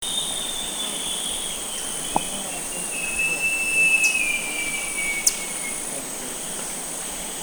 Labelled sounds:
Great Jacamar (Jacamerops aureus)
- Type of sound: song
- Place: Cujubim, Rondônia, Brazil
- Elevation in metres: 110
- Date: 2014-11-04 06:30
- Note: FCF1180 - Fonoteca Casa da Floresta